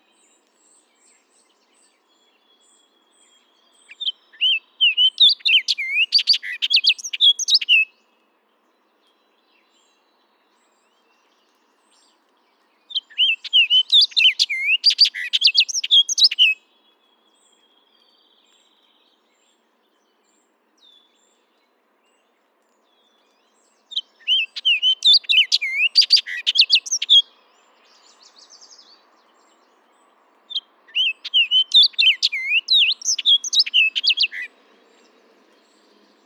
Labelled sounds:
Orchard Oriole (Icterus spurius)
- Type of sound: song